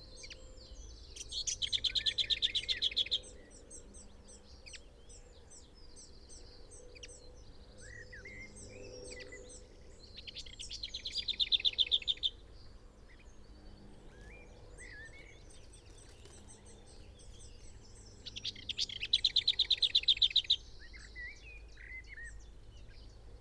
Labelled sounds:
Lesser Whitethroat (Curruca curruca)
- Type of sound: song